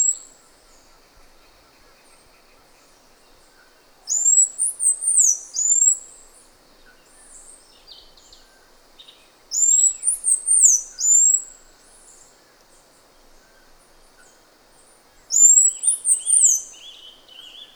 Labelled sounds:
Half-collared Sparrow (Arremon semitorquatus)
- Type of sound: canto